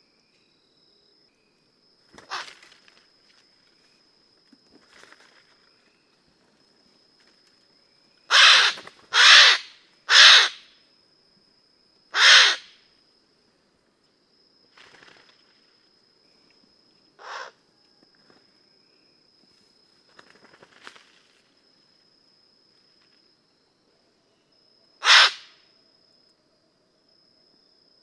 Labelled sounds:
Western Parotia (Parotia sefilata)
- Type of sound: call